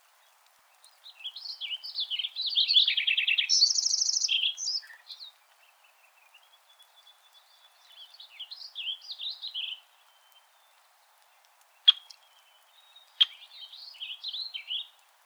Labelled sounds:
Lincoln's Sparrow (Melospiza lincolnii)
- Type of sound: song